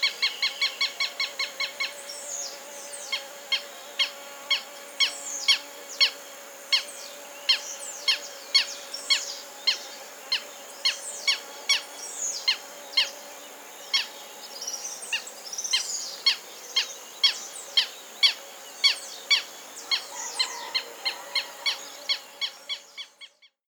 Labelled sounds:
Southern Lapwing (Vanellus chilensis)
- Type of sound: call